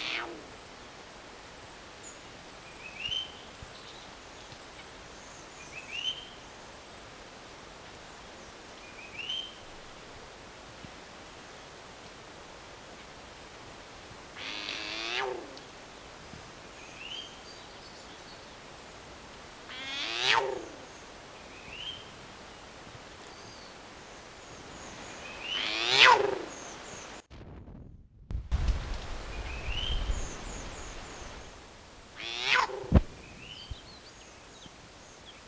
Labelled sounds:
Giant Coua (Coua gigas)